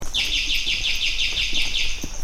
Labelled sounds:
Beautiful Jay (Cyanolyca pulchra)
- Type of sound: call
- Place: Pueblo Rico Risaralda, Montezuma road, Colombia
- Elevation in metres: 1800
- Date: 2018-08-04 13:30